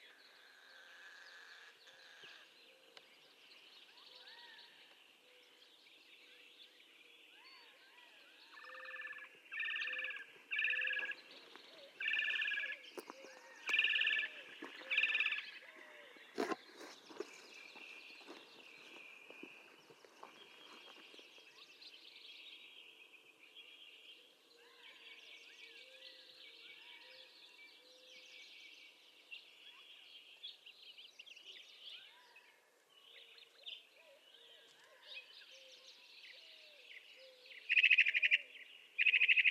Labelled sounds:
Northern Mockingbird (Mimus polyglottos)